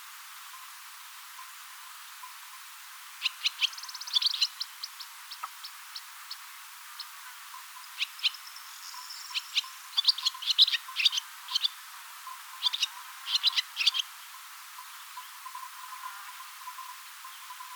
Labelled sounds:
Barn Swallow (Hirundo rustica)
- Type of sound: song